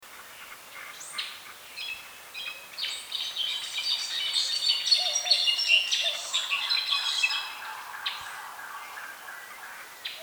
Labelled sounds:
Brown-backed Solitaire (Myadestes occidentalis)
- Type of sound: song
- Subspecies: oberholseri
- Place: Reserva Ecológica Sierra de San Juan--La Noria, Nayarit, Mexico
- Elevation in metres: 1600
- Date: 2015-04-10 08:34